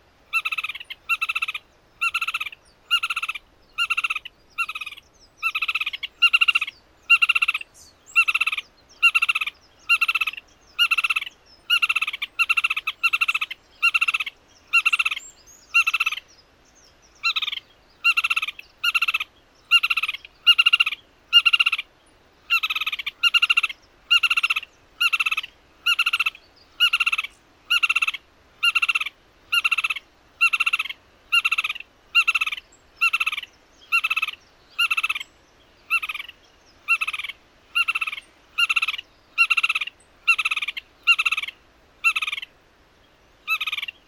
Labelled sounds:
Tschudi's Tapaculo (Scytalopus acutirostris)
- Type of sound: song